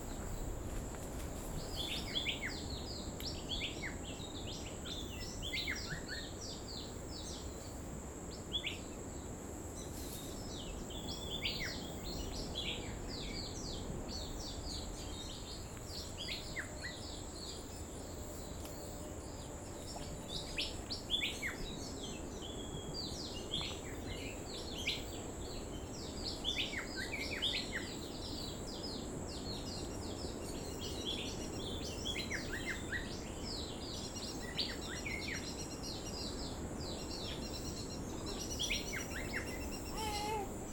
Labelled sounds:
Melanesian Whistler (Pachycephala chlorura)
- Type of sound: song